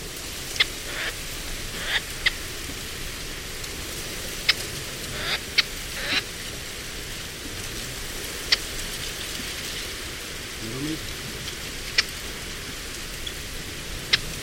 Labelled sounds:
Sakalava Rail (Zapornia olivieri)
- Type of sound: call
- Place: Lake Kinkony, Mitsinjo, Mahajanga, Madagascar
- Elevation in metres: 10
- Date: 2017-11-16 12:30